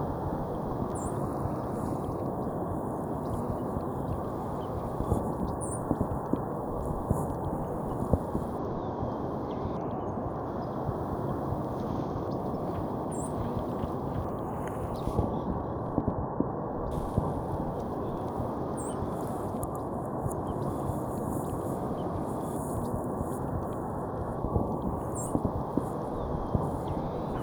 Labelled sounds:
Sooty Fox Sparrow (Passerella unalaschcensis)